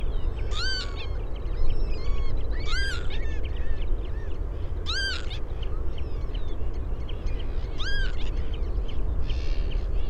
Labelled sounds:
Northern Lapwing (Vanellus vanellus)
- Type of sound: flight call
- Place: Tory Island, County Donegal, County Donegal, Ireland
- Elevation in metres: 10
- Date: 2021-06-05 13:00